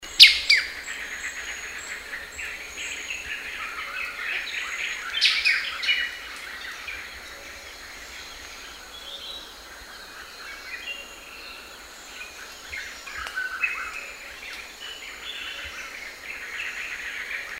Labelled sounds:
Yellow-lored Bristlebill (Bleda notatus)
- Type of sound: call
- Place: Lac Ossa Wildlife Reserve, Cameroon
- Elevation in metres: 100
- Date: 2012-03-25